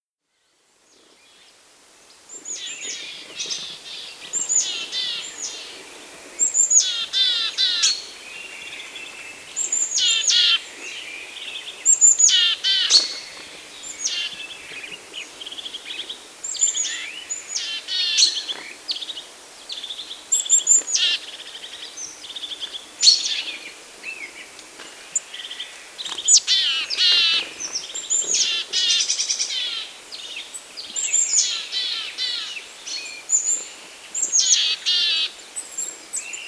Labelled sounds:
Willow Tit (Poecile montanus)
- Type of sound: call
- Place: Folignani, Lessinia, Verona, Veneto, Italy
- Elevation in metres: 1400
- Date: 2012-03-12 07:00